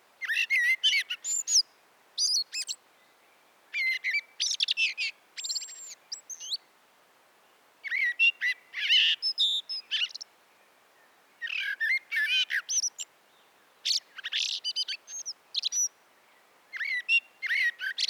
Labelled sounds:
Common Blackbird (Turdus merula)
- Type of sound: song